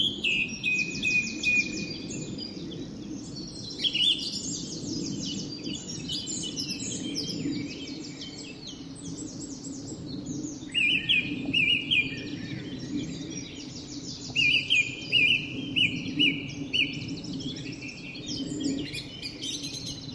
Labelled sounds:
Song Thrush (Turdus philomelos)
- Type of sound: song